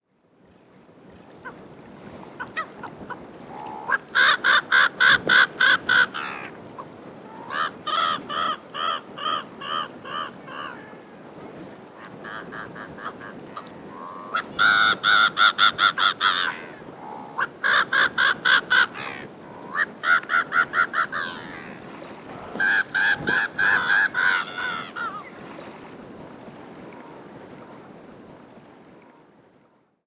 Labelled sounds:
Slender-billed Gull (Chroicocephalus genei)
- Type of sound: call
- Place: Dakhlet Nouadhibou, Mauritania
- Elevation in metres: 0
- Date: 2017-01-26 19:10
- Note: Loud and Clear!